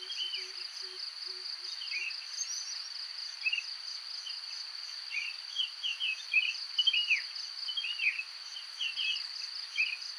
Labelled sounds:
Sooty-headed Bulbul (Pycnonotus aurigaster)
- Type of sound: song